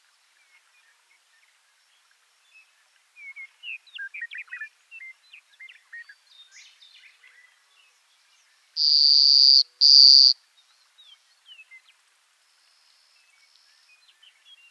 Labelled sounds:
Clay-colored Sparrow (Spizella pallida)
- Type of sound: song